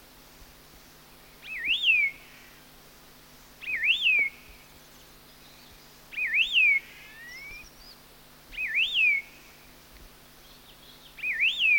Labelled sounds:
Chestnut-crowned Laughingthrush (Trochalopteron erythrocephalum)
- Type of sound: song
- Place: Darjeeling, Darjeeling, West Bengal, India
- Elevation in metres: 2400
- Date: 1989-05-13 10:15
- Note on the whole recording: Two birds close to ground, in tall grasses on open slope near edge of forest